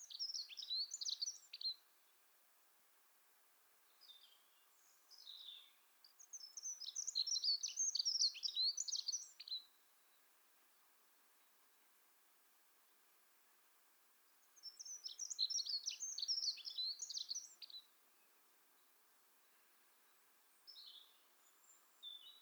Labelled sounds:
Dunnock (Prunella modularis)
- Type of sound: song